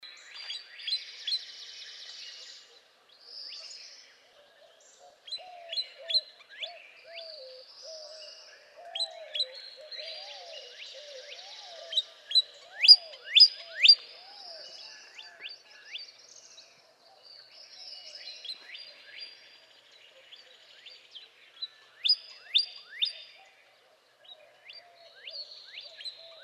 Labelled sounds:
Northern Cardinal (Cardinalis cardinalis)
- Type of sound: song
- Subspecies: affinis
- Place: Arroyo Uvalama, Álamos, Sonora, Mexico
- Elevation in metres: 400
- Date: 2018-05-10 05:41
- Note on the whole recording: warming up, then full song